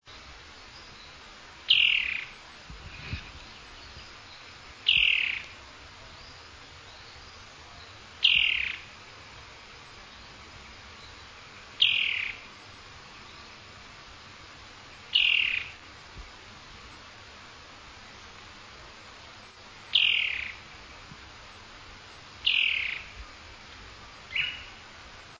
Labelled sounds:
Spot-backed Antshrike (Hypoedaleus guttatus)
- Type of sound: call
- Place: PP Salto Encantado, Misiones, Argentina
- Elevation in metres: 190
- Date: 2005-05-26 13:00
- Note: Calls of one individual. Unknown sex